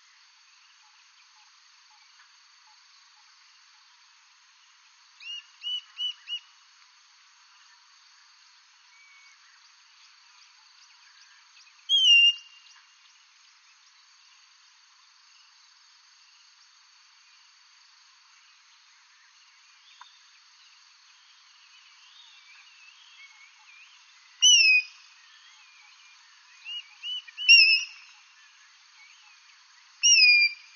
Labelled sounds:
African Grey Hornbill (Lophoceros nasutus)